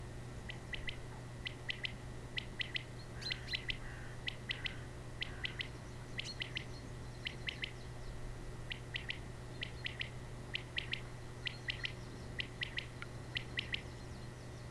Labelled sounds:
Common Quail (Coturnix coturnix)
- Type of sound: call
- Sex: male
- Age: adult
- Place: Donske, Ukraine
- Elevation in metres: 280
- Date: 2020-06-12 09:00